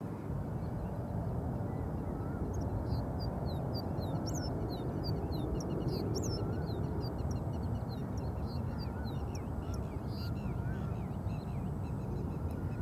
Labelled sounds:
Bengal Bush Lark (Mirafra assamica)
- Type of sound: call, song
- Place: Bareilly, Bareilly, Uttar Pradesh, India
- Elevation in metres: 180
- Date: 2018-04-19 06:30